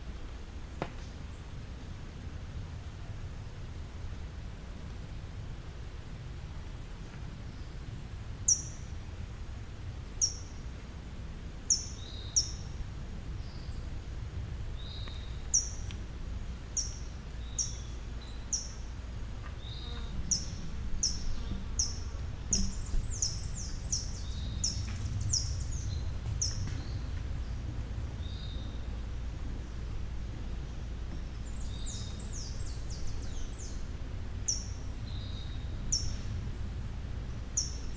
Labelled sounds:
Black-headed Tody-Flycatcher (Todirostrum nigriceps)
- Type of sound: song